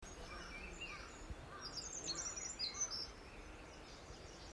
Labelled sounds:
Plumbeous Water Redstart (Phoenicurus fuliginosus)
- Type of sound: song
- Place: Wanglang Nature Reserve, Sichuan, China
- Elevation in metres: 2586
- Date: 2010-05-13 10:00
- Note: Alternative song